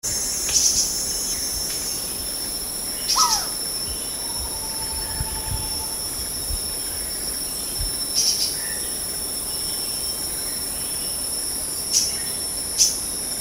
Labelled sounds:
Little Spiderhunter (Arachnothera longirostra)
- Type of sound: call
- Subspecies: buettikoferi
- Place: Borneo Rainforest Lodge, Danum Valley, Sabah, Borneo, Malaysia
- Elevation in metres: 200
- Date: 2009-08-11